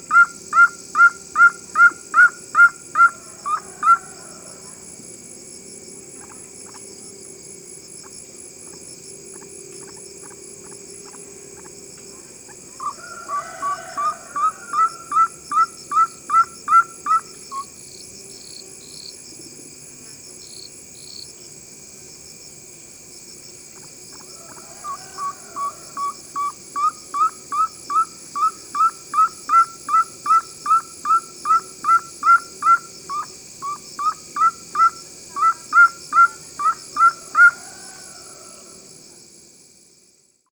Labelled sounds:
Pale-vented Bush-hen (Amaurornis moluccana)
- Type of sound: call